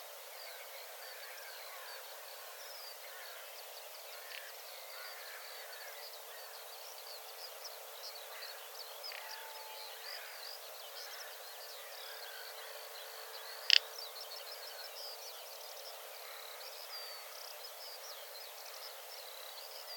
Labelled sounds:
Little Bustard (Tetrax tetrax)
- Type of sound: song